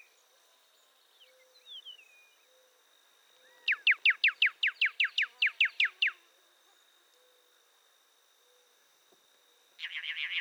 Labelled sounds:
Northern Mockingbird (Mimus polyglottos)
- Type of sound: song